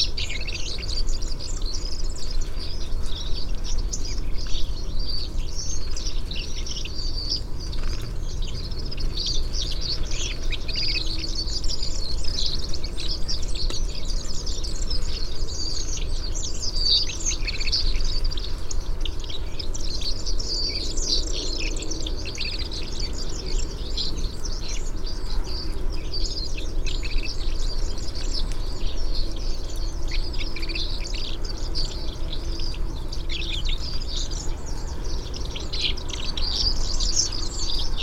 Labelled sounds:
Corn Bunting (Emberiza calandra)